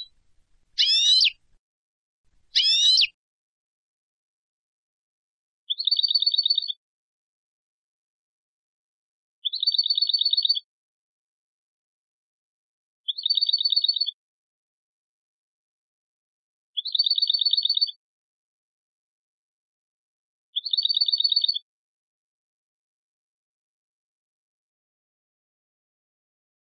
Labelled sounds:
European Goldfinch (Carduelis carduelis)
- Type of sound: song